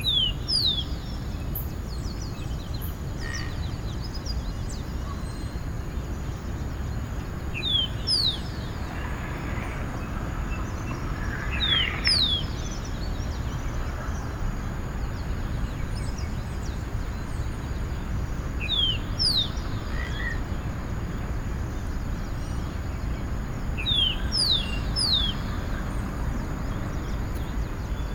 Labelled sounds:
Rufous-collared Sparrow (Zonotrichia capensis)
- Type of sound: song